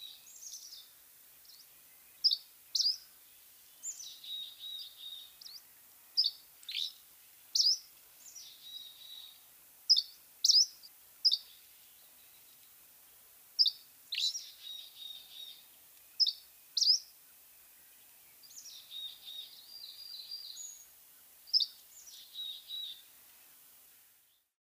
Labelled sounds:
American Dusky Flycatcher (Empidonax oberholseri)
- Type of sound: song